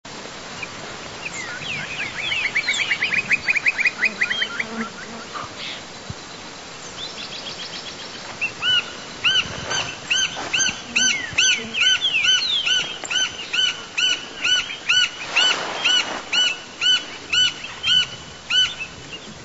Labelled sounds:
Green-barred Woodpecker (Colaptes melanochloros)
- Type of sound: call
- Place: Serra da Canastra, Minas Gerais, Brazil
- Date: 1997-09-18
- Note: Correction of previously submitted Colaptes melanochloros